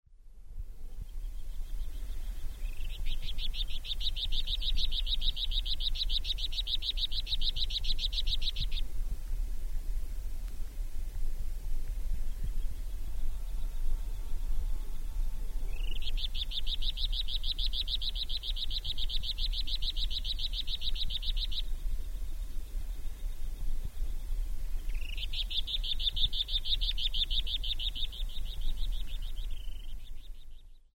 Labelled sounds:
Rufous-banded Miner (Geositta rufipennis)
- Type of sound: song
- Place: Below Valle Nevado, Chile
- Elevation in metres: 2400
- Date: 2007-11-01 07:00
- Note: This species (diff. rec.) was mistaken earlier for the Bar-winged Cinclodes